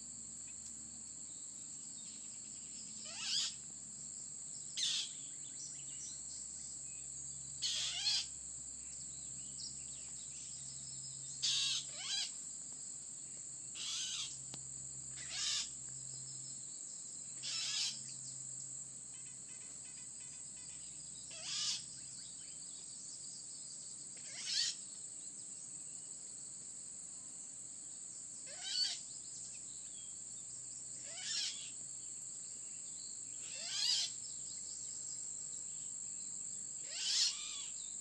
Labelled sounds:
Virginia Rail (Rallus limicola)